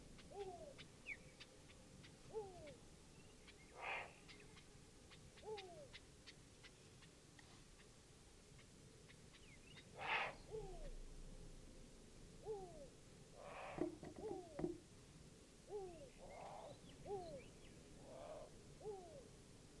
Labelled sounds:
Pharaoh Eagle-Owl (Bubo ascalaphus)
- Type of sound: call, song
- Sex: female, male
- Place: Tata, Souss Massa, Morocco
- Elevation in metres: 500
- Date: 2019-02-02 19:00
- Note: male song and fly call of the female